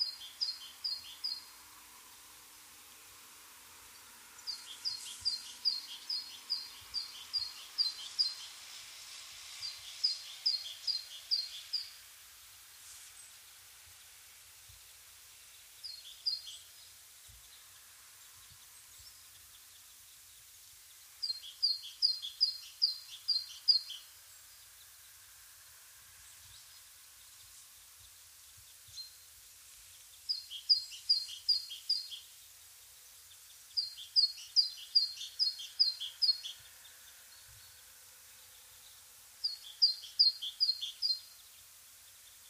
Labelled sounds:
Great Tit (Parus major)